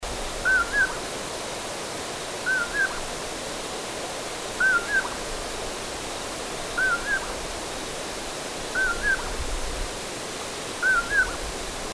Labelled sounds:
Common Poorwill (Phalaenoptilus nuttallii)
- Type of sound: call
- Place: Slate Creek Divide, Maricopa County, Arizona, United States
- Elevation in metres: 1700
- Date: 2014-06-04 22:29